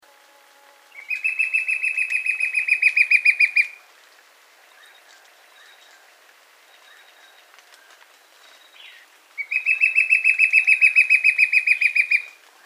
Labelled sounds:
Western Fire-eye (Pyriglena maura)
- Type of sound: song
- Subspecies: marcapatensis
- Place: Abra Maruncunca, Puno, Peru
- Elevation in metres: 2050
- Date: 2009-11-09 08:00